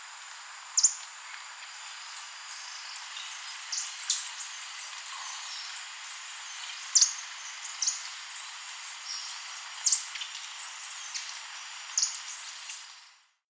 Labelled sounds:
Marble-faced Bristle Tyrant (Pogonotriccus ophthalmicus)
- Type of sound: call
- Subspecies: ophthalmicus
- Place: Wild Sumaco, Napo, Ecuador
- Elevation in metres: 1700
- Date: 2017-10-19 09:30